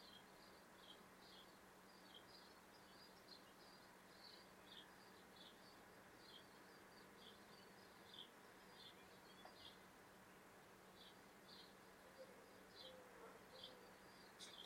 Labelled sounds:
Hooded Crow (Corvus cornix)